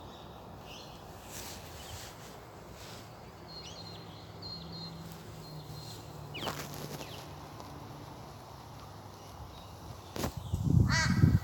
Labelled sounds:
Torresian Crow (Corvus orru)
- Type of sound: call